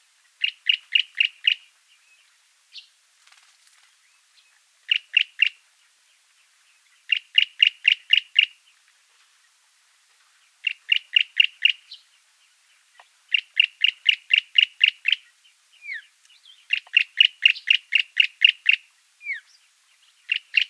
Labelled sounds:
Bar-throated Apalis (Apalis thoracica)
- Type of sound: song